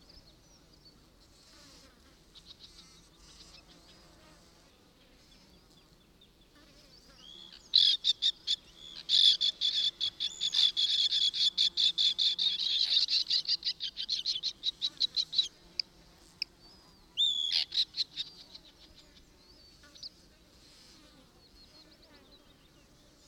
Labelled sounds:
Arctic Tern (Sterna paradisaea)